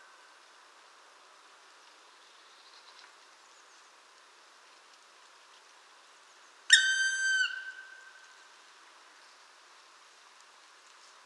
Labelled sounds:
Black Woodpecker (Dryocopus martius)